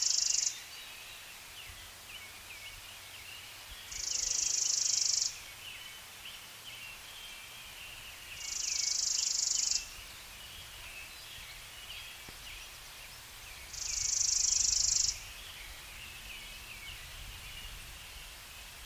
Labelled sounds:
Chipping Sparrow (Spizella passerina)